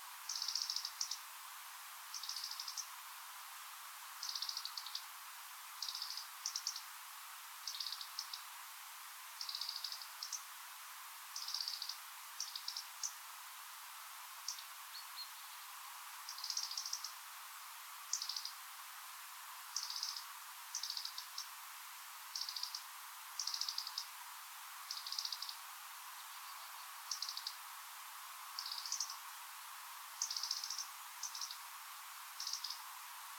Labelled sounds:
European Robin (Erithacus rubecula)
- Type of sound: call